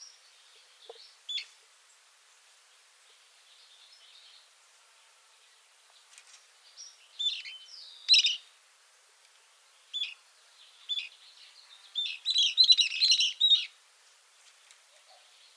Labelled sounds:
Northern Beardless Tyrannulet (Camptostoma imberbe)
- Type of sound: call